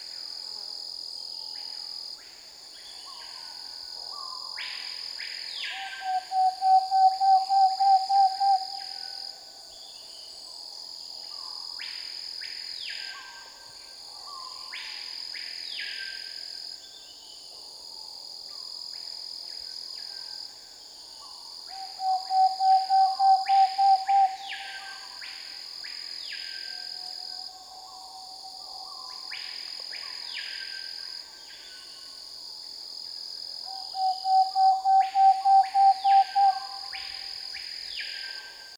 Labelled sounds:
Thrush-like Antpitta (Myrmothera campanisona)
- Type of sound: song